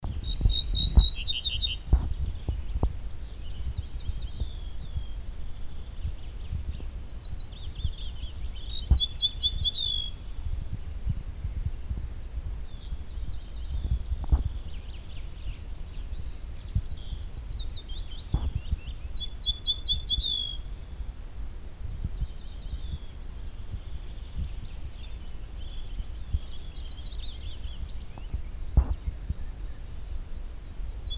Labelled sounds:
Ortolan Bunting (Emberiza hortulana)
- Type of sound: song
- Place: Elverum, Hedmark, Norway
- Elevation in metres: 200
- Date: 2014-06-01 07:30